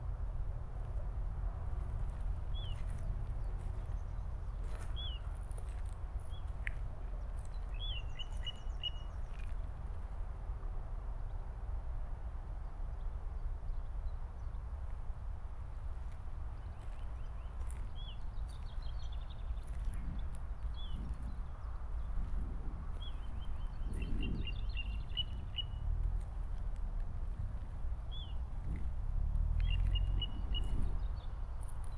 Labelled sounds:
Little Ringed Plover (Charadrius dubius)
- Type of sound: alarm call, call, flight call
- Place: Levico Terme, Provincia di Trento, Trentino-Alto Adige, Italy
- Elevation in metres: 440
- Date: 2017-03-24 13:20